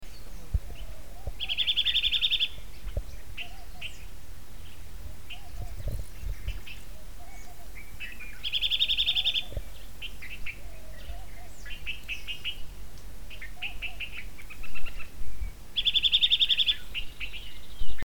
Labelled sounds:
Indian Nuthatch (Sitta castanea)
- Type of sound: song
- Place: Masinagudi, Tamil Nadu, India
- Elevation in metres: 950
- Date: 2010-01-25